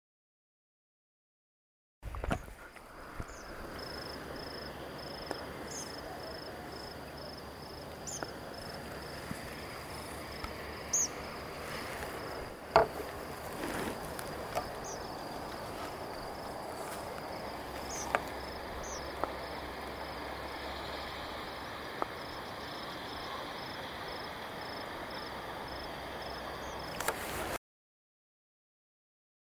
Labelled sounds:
Tree Pipit (Anthus trivialis)
- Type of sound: flight call
- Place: Tersefanou, Larnaca, Cyprus
- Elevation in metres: 50
- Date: 2019-09-09 07:30